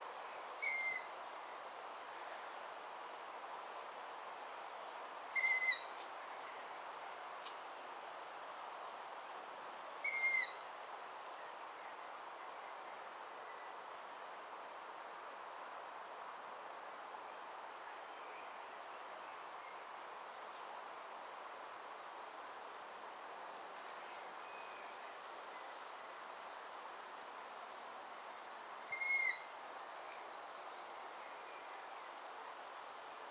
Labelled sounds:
Long-eared Owl (Asio otus)
- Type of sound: begging call
- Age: juvenile
- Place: Zwijndrecht, Zwijndrecht, South Holland, Netherlands
- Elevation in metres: 0
- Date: 2014-06-06 22:00